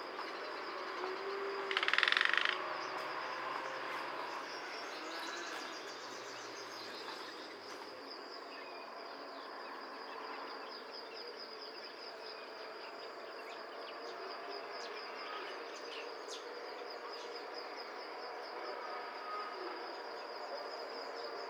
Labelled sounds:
Sind Woodpecker (Dendrocopos assimilis)
- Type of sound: drumming